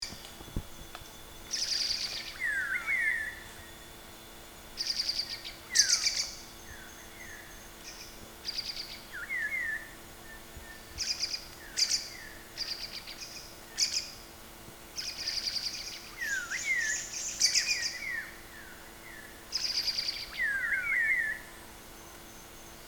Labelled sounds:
Zamboanga Bulbul (Hypsipetes rufigularis)
- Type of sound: call
- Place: Mindanao; Zamboanga, Cabo Negro, Philippines
- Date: 2009-12-10
- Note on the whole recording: Previously published on AVoCet as AV8077. Certainty: 100%. ID determined by: not specifically indicated; recordist normally sees birds recorded and indicates if any question. GPS: estimate. could be song